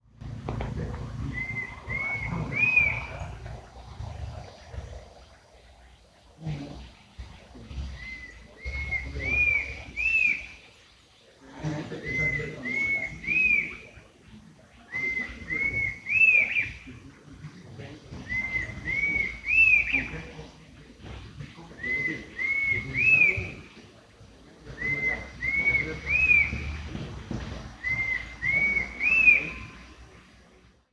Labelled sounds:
Cinnamon Attila (Attila cinnamomeus)
- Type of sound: song
- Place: Centro Agroforestal Guayuyaco, Piamonte, Cauca, Colombia
- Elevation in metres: 300
- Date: 2019-11-28 17:00